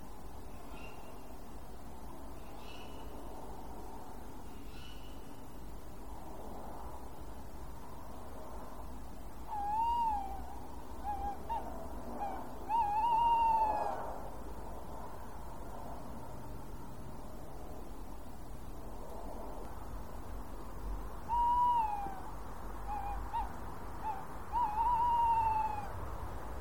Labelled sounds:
Tawny Owl (Strix aluco)
- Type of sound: call